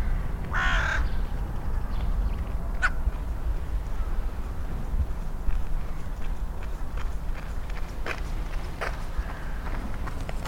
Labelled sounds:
Carrion Crow (Corvus corone)
- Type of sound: call